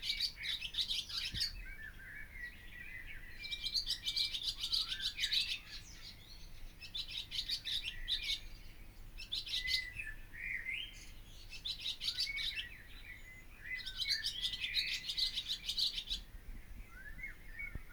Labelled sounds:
Barn Swallow (Hirundo rustica)
- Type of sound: song
- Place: Ryedale District (near Helperthorpe), North Yorkshire, England, United Kingdom
- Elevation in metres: 80
- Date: 2017-06-04 03:40
- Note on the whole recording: Swallow song ... not filtered ... Olympus LS 14 integral mics ... background noise ... bird on gutter above back door